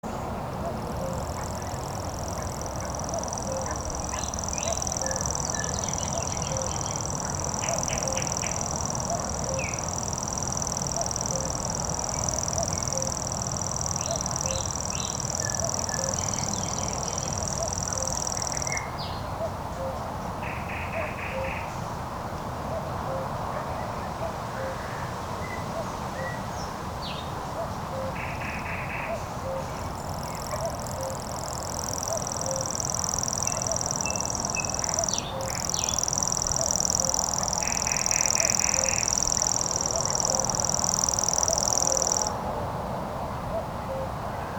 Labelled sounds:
Common Grasshopper Warbler (Locustella naevia)
- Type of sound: song
- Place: Moskakasy, Morgaushskiy rayon, Chuvashia, Russian Federation
- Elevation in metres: 180
- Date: 2016-05-15 19:30